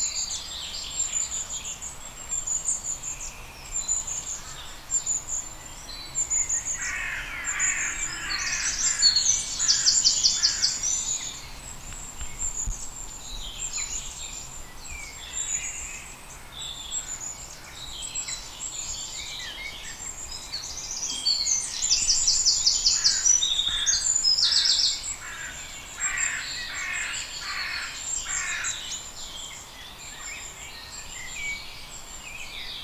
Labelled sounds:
Long-tailed Tit (Aegithalos caudatus)
- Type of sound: call